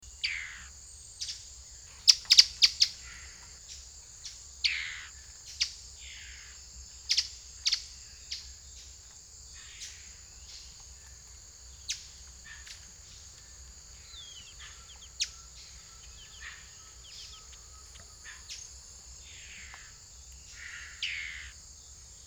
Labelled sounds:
Hairy-crested Antbird (Rhegmatorhina melanosticta)
- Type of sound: call
- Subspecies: melanosticta
- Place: Yasuní Research Station, Parque Nacional Yasuní, Orellana, Ecuador
- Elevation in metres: 250
- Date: 2010-08-23 08:40
- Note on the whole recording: from a bird at a large antswarm